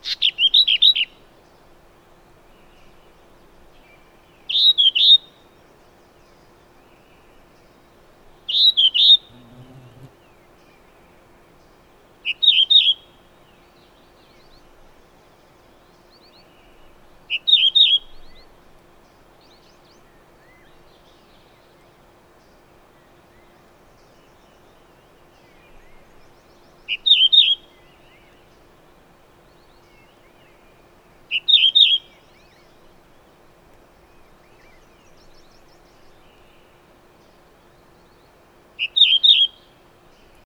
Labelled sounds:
Firethroat (Calliope pectardens)